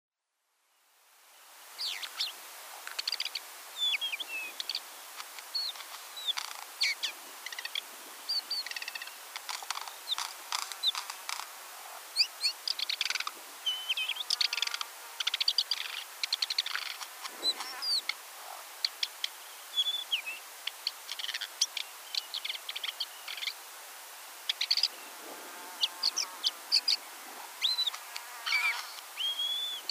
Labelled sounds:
Desert Wheatear (Oenanthe deserti)
- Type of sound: subsong
- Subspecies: deserti
- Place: Barr al Hikman, Oman
- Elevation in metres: 0
- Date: 2012-11-13 11:15